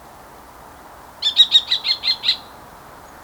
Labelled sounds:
Common Kestrel (Falco tinnunculus)
- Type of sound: call
- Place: Davron, Yvelines, Île-de-France, France
- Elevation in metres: 110
- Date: 2021-08-25 06:00